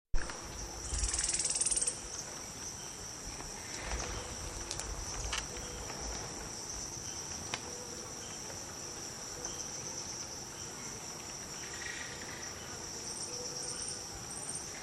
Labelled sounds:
Rufous-backed Stipplethroat (Epinecrophylla haematonota)
- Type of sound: song
- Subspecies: haematonota
- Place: 2km from Nanay River, near Mishana, Peru
- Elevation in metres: 100
- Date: 2006-01-25